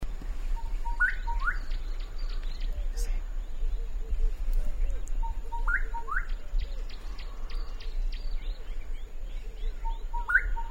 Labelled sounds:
Gorgeous Bushshrike (Telophorus viridis)
- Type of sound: song
- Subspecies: quadricolor
- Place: Road from Pafuri Picnic Area to Crook's Corner, Limpopo, South Africa
- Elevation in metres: 800
- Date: 2008-11-18 08:30